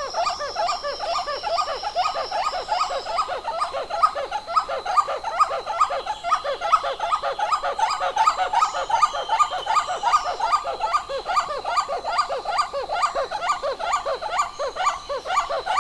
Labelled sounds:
Spot-winged Wood Quail (Odontophorus capueira)